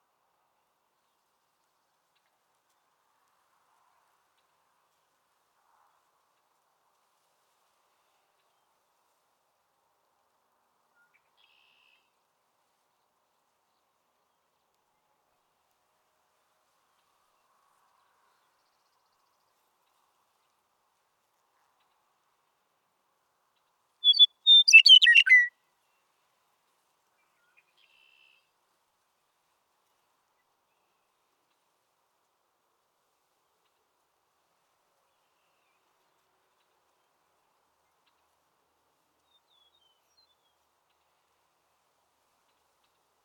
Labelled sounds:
Western Meadowlark (Sturnella neglecta)
- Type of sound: song